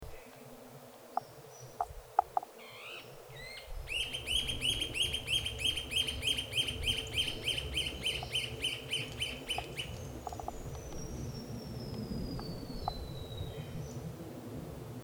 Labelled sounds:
Buff-bellied Puffbird (Notharchus swainsoni)
- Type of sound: song
- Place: Monte Alegre, Telêmaco Borba, Paraná, Brazil
- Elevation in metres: 850
- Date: 2012-07-29 09:00
- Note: FNJV 29648 - Casa da Floresta